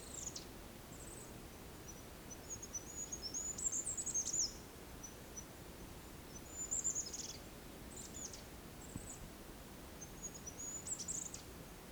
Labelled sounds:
Goldcrest (Regulus regulus)
- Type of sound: song